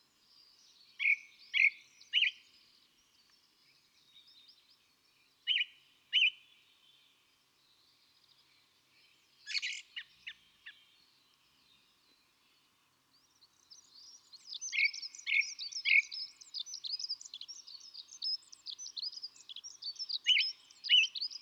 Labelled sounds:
Ring Ouzel (Turdus torquatus)
- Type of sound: song